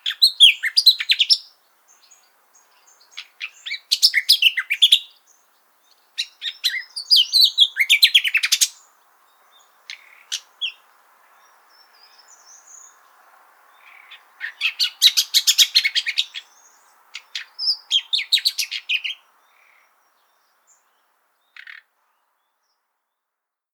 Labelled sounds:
Common Nightingale (Luscinia megarhynchos)
- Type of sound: song